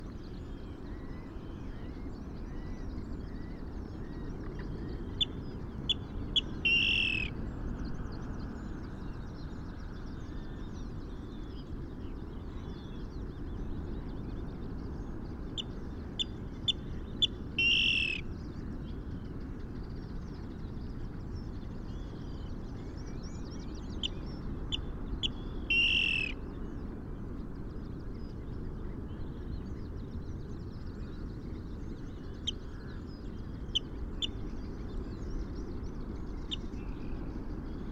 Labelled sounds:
Water Rail (Rallus aquaticus)
- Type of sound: call
- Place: Coddstown, Wexford, County Wexford, Ireland
- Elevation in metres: 0
- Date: 2022-04-16 05:30